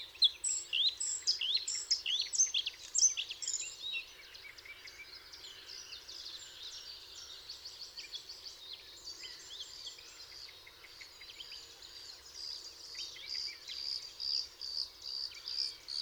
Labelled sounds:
Bluethroat (Luscinia svecica)
- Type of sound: song